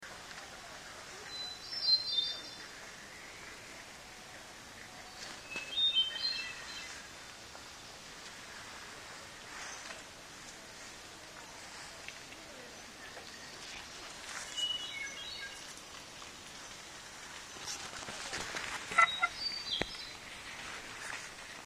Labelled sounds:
Hermit Thrush (Catharus guttatus)
- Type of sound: song
- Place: Edmonton, Alberta, Canada
- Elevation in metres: 650
- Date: 2014-05-31 11:00